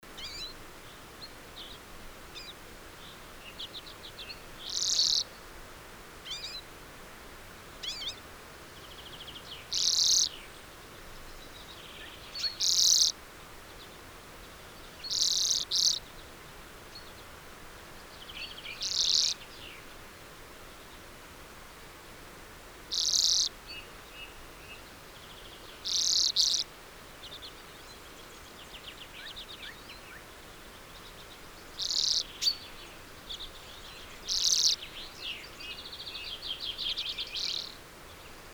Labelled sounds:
Lesser Redpoll (Acanthis cabaret)
- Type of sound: song
- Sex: female, male
- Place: Karkonosze National Park (near Szklarska Poreba), jeleniogórski, Dolnoslaskie, Poland
- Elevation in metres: 1200
- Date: 2013-05-04 9:10
- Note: Male bay female on the nesting Spruce